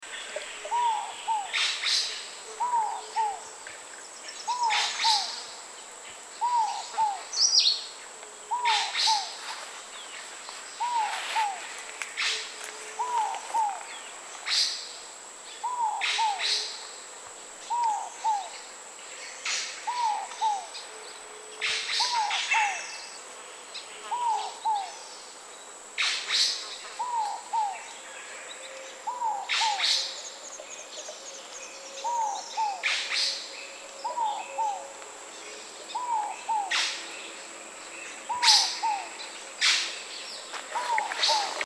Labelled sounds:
Inca Dove (Columbina inca)
- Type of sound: song
- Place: Reserva de la Biosfera Selva el Ocote, Chiapas, Mexico
- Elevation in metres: 950
- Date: 2015-03-22 11:45